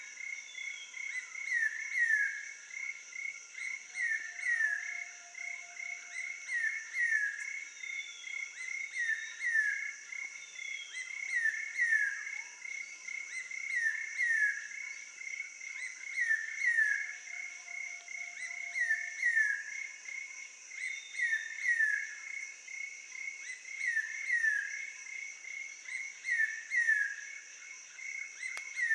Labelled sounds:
Olive Long-tailed Cuckoo (Cercococcyx olivinus)
- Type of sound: call
- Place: Ankasa, Ghana
- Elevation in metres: 70
- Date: 2023-01-04 07:00